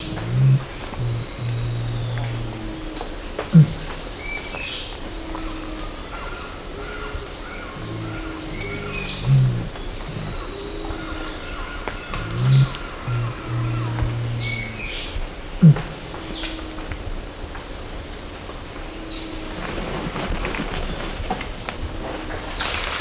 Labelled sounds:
Razor-billed Curassow (Mitu tuberosum)
- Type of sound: song
- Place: Noel Kempff Mercado National Park, La Laja, Bolivia
- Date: 2002-11-24
- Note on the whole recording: Perch height 10 m. Distance to mike: 20 m. long series of deep song notes. Habitat: . Ref: NKM10B447